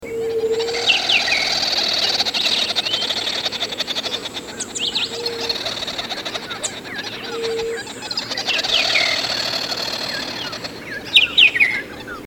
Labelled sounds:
Least Grebe (Tachybaptus dominicus)
- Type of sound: duet, song
- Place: Reserva Montecano, Falcon, Venezuela
- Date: 2006-12-18 10:00